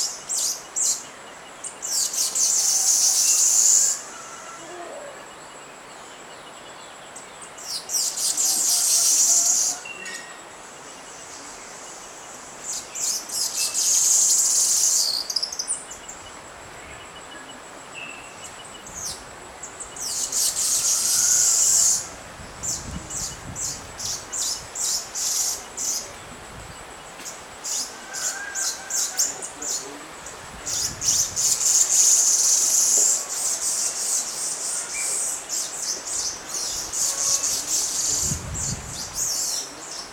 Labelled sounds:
Principe Weaver (Ploceus princeps)
- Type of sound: song